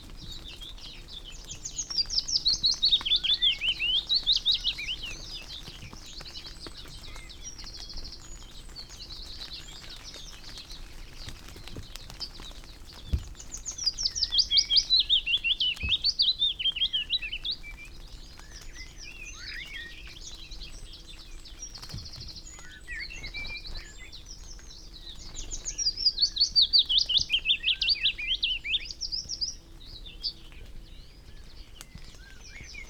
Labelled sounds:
Willow Warbler (Phylloscopus trochilus)
- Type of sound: song